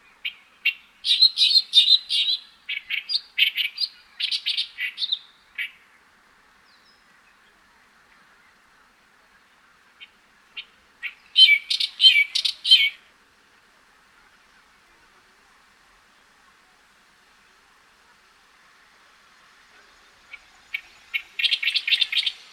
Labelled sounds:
Clamorous Reed Warbler (Acrocephalus stentoreus)